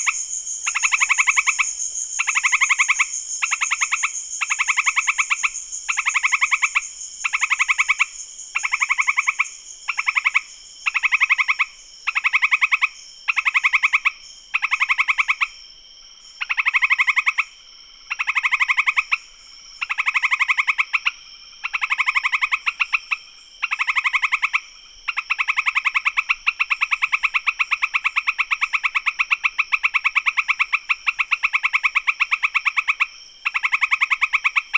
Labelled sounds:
White-crowned Tapaculo (Scytalopus atratus)
- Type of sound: song